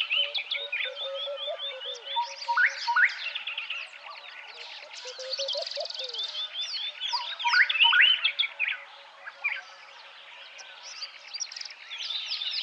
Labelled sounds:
Gorgeous Bushshrike (Telophorus viridis)
- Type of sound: song